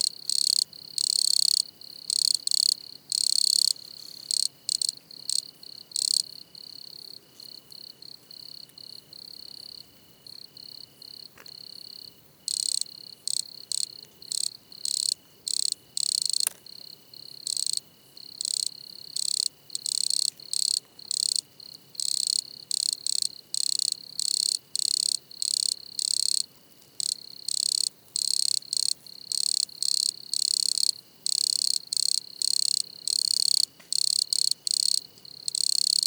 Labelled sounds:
Wood Cricket (Nemobius sylvestris)